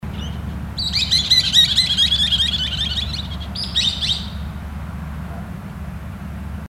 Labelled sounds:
Scimitar-billed Woodcreeper (Drymornis bridgesii)
- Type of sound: call, song, calls or song
- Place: Córdoba: Embalse, Argentina
- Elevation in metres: 537
- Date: 2015-02-05 17:35